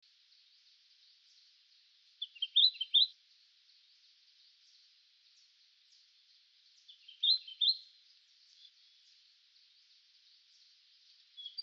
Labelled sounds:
Bianchi's Warbler (Phylloscopus valentini)
- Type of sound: song
- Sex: male
- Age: adult
- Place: Hubei Province Shen Nongjia NR, China
- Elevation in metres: 2500
- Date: 2021-05-15 13:30